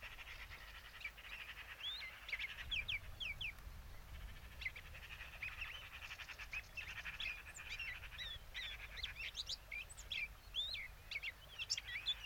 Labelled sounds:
Eurasian Blackcap (Sylvia atricapilla)
- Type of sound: song